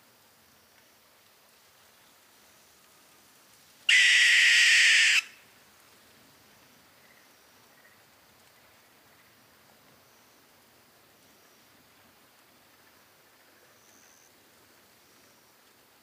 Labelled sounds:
American Barn Owl (Tyto furcata)
- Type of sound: alarm call